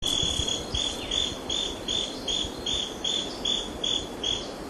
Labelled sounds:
Scale-crested Pygmy Tyrant (Lophotriccus pileatus)
- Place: Cock-of-the-Rock Lodge, San Pedro, Pilcopata Road, Dpto. Cusco, Peru
- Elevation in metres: 1500
- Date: 2006-04-30 7:30